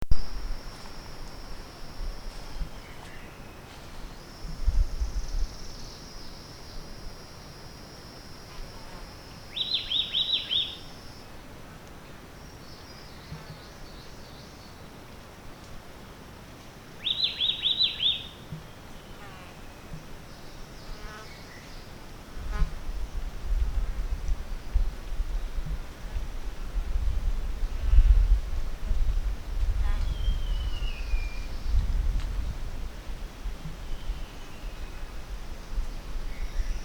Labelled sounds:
Chin Hills Wren-Babbler (Spelaeornis oatesi)
- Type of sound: call
- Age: adult
- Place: Mindat (near Ranlaung), Mindat, Chin State, Myanmar
- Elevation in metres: 2300
- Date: 2017-02-20 08:30